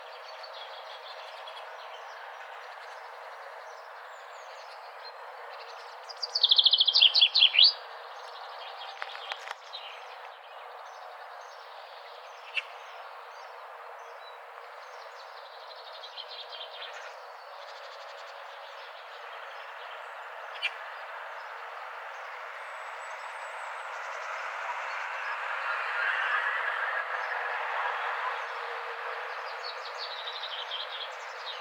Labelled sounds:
Common Chaffinch (Fringilla coelebs)
- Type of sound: song
- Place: Bobingen / Schwettinger -in Bayern, Germany
- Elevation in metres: 516
- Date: 2021-02-24